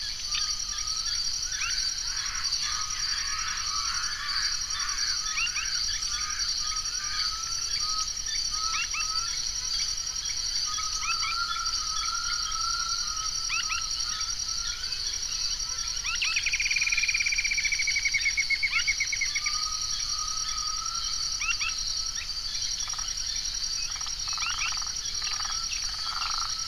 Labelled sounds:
Rusty-backed Spinetail (Cranioleuca vulpina)
- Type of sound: ID certainty 80%. (Archiv. tape 377 side A track 5 seq. C)